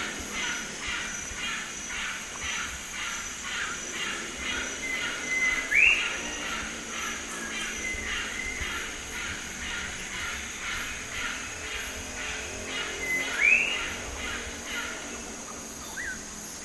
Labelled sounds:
Drab Whistler (Pachycephala griseonota)
- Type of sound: song